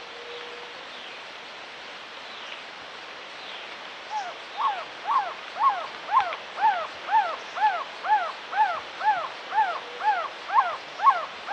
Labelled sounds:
Black-tailed Trogon (Trogon melanurus)
- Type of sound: song